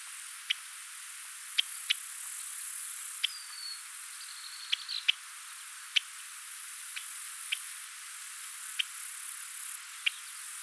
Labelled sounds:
Red-winged Blackbird (Agelaius phoeniceus)
- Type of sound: call